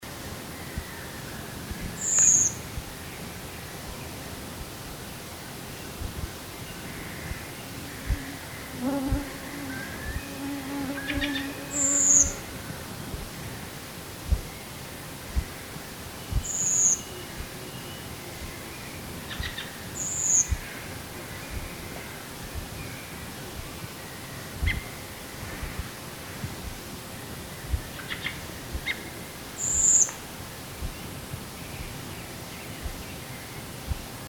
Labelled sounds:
Redwing (Turdus iliacus)
- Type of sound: call
- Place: Oulu, Finland
- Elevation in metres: 0
- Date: 1982-06-28
- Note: Ref. tape B 105-110